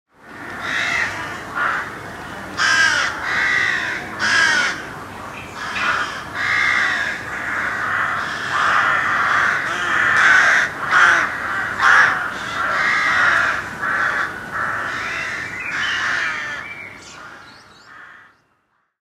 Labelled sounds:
Rook (Corvus frugilegus)